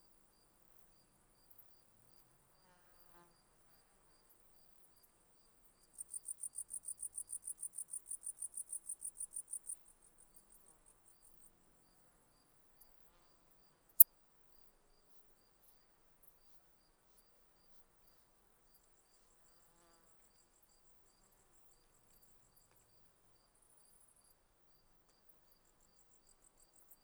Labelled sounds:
Ornate Bright Bush-cricket (Poecilimon ornatus)
- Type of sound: calling song